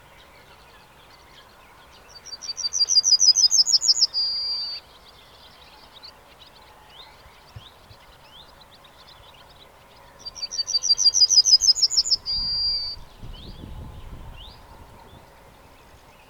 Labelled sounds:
Yellowhammer (Emberiza citrinella)
- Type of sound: song